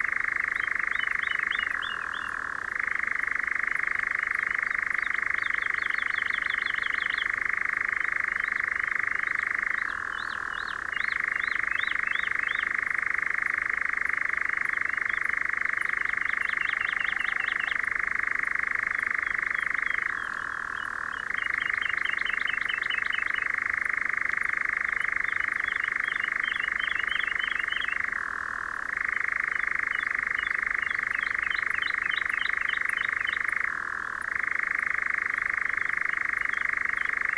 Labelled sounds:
European Nightjar (Caprimulgus europaeus)
- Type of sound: song